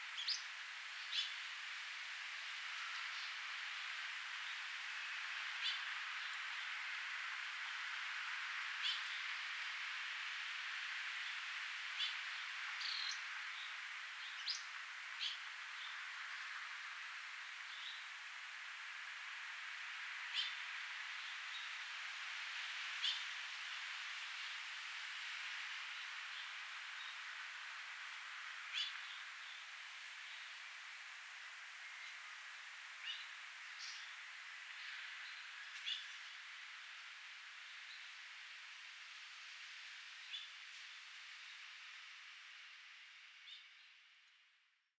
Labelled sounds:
Tufted Tit-Tyrant (Anairetes parulus)
- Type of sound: dawn song